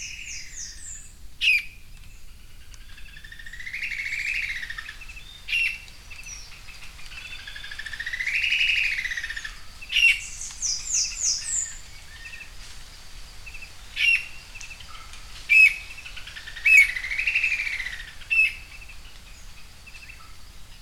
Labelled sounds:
Great Xenops (Megaxenops parnaguae)